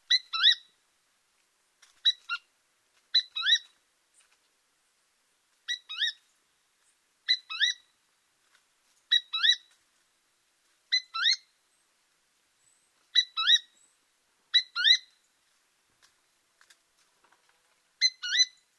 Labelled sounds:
Rufous Spinetail (Synallaxis unirufa)